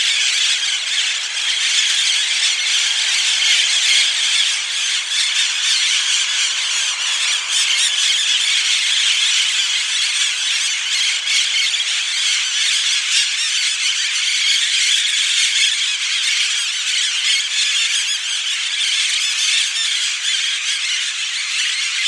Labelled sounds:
Green Parakeet (Psittacara holochlorus)
- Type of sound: call